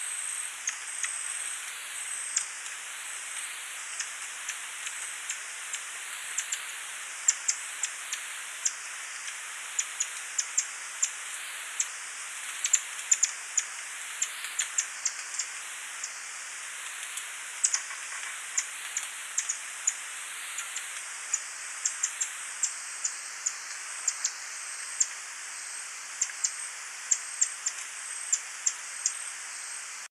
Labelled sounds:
Fork-tailed Woodnymph (Thalurania furcata)
- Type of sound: call
- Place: Igarapé do Limão, Ilha do Curuá, Arquipélago do Bailique, Macapá, Amapá, Brazil
- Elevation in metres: 30
- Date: 1996-11-14 11:40
- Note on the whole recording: DCB 122-17A